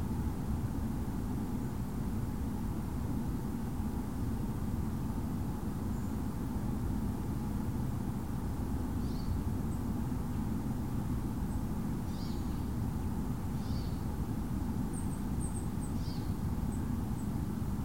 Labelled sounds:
Brambling (Fringilla montifringilla)
- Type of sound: call